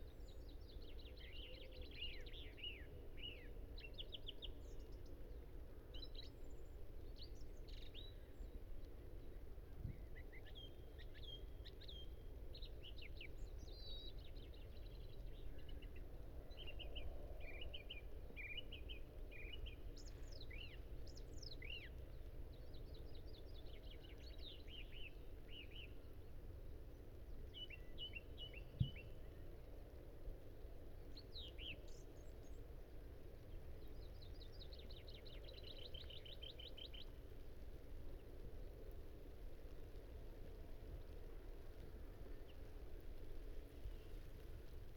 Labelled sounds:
Song Thrush (Turdus philomelos)
- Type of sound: song